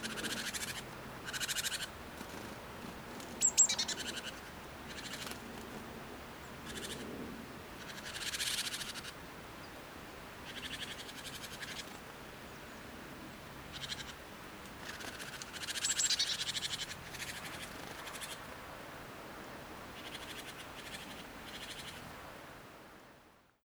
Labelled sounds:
Great Tit (Parus major)
- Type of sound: call